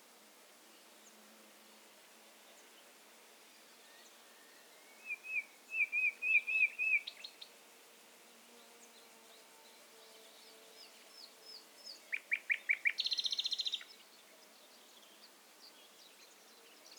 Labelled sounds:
Common Nightingale (Luscinia megarhynchos)
- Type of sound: song